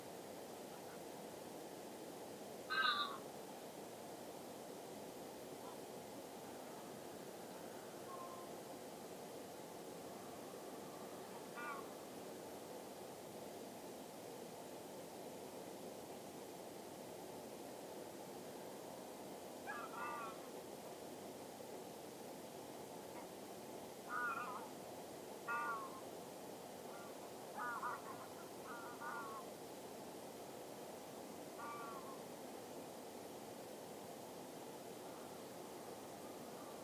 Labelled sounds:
Greylag Goose (Anser anser)
- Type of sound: nocturnal flight call
- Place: Coulaines, Sarthe, Pays de la Loire, France
- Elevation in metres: 50
- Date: 2021-02-19 02:00